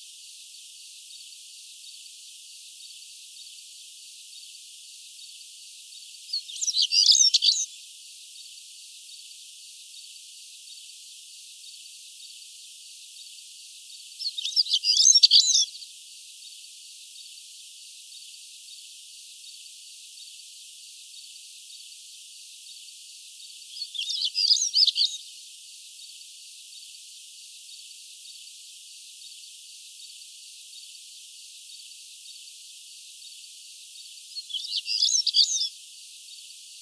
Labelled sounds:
European Stonechat (Saxicola rubicola)
- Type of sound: song